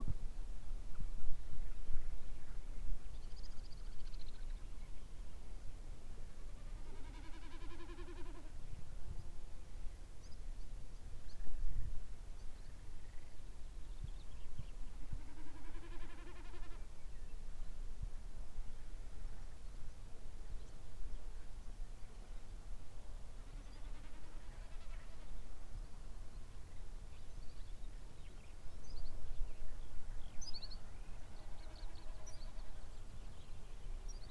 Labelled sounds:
Common Snipe (Gallinago gallinago)
- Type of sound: song
- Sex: male
- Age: adult
- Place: Escampadouro, Angra do Heroísmo, Azores, Portugal
- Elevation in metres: 500
- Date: 2022-05-03 10:32